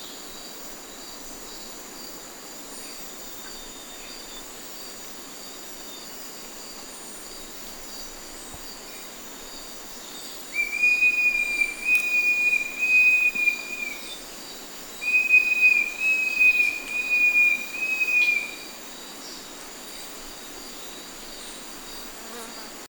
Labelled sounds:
Cinereous Mourner (Laniocera hypopyrra)
- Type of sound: song